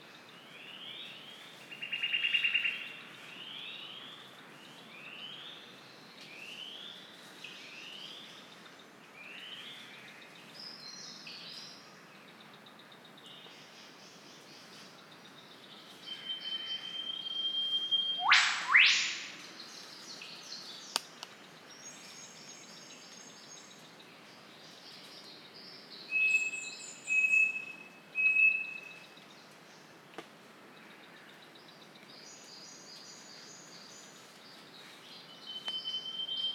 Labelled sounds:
Eastern Whipbird (Psophodes olivaceus)
- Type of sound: song